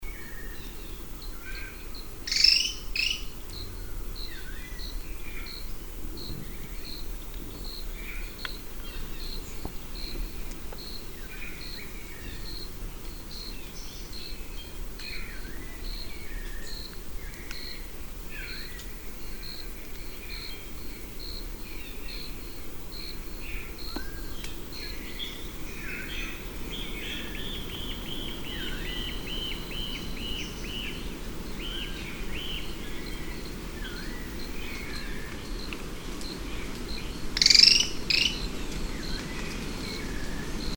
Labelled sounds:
Drab-breasted Bamboo Tyrant (Hemitriccus diops)
- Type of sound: song
- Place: Boa Nova, BA - wet forest, Brazil
- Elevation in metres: 700
- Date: 2001-11-07 10:26